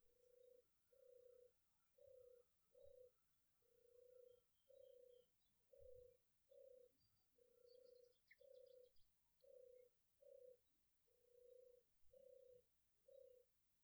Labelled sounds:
European Turtle Dove (Streptopelia turtur)
- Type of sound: song
- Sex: male
- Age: adult
- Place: Arrondissement de Nîmes (near Saint-Étienne-des-Sorts), Gard, Occitanie, France
- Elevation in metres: 40
- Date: 2023-06-05 09:00